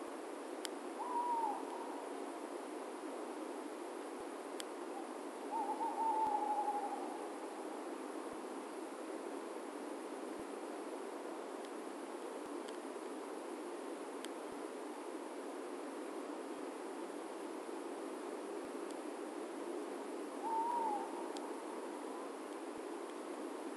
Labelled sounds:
Tawny Owl (Strix aluco)